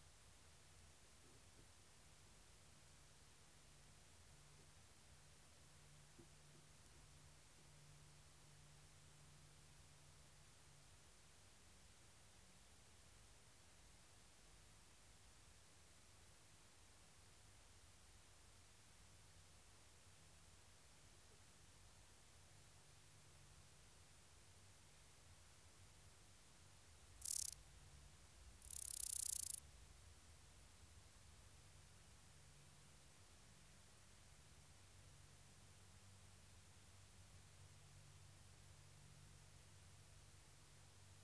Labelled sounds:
Omocestus haemorrhoidalis